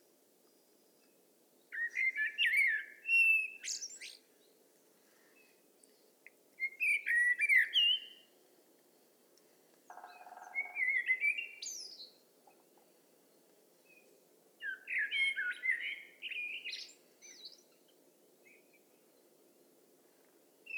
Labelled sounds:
Common Blackbird (Turdus merula)
- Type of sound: song